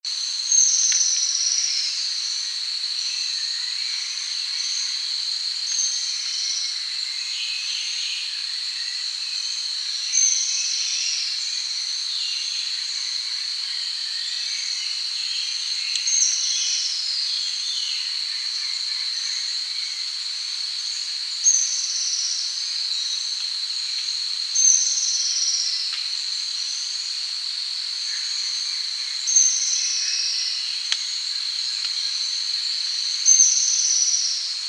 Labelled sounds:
Yellow-throated Woodland Warbler (Phylloscopus ruficapilla)
- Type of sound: call
- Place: Nyumbanitu, Udzungwa Mts, Iringa Region, Tanzania
- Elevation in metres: 1720
- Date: 1992-03-23 06:55